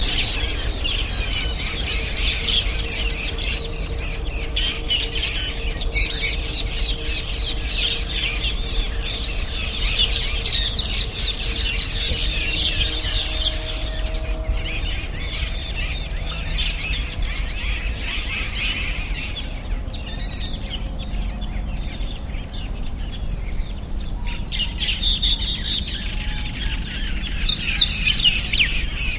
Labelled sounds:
Metallic Starling (Aplonis metallica)
- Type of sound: call
- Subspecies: metallica
- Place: Timika, Freeport, Mimika, Papua, Indonesia
- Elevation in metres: 20
- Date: 1997-01-27 07:55